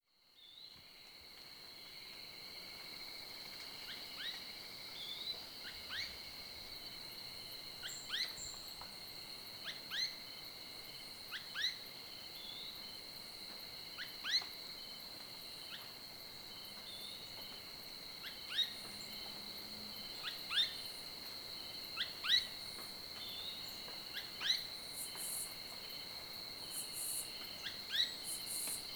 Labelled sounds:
Azara's Spinetail (Synallaxis azarae)
- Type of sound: song
- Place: Antioquia, Municipio de Yarumal, Vereda Corcovado, carretera entre el Alto de Ventanas y el Cedro, Finca Villa Nueva., Colombia
- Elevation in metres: 2100
- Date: 2013-05-23 17:10
- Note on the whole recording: En borde de bosque.Reference:OHMYA _0490